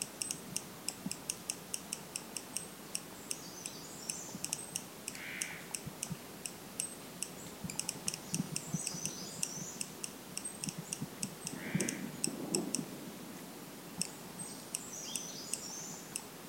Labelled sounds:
Purple-throated Sunangel (Heliangelus viola)
- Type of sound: call